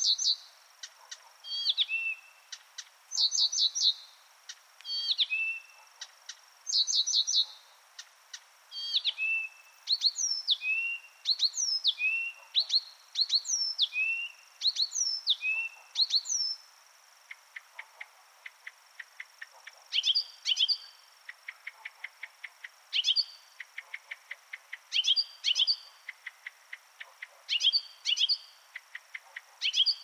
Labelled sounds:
Blyth's Reed Warbler (Acrocephalus dumetorum)
- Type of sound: song